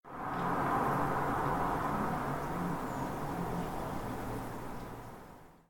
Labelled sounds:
Redwing (Turdus iliacus)
- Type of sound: nocturnal flight call
- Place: Isle of Wight (near Wroxall), Isle of Wight, England, United Kingdom
- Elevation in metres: 100
- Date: 2020-10-11 22:12
- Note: Nocturnal. One call. 00:02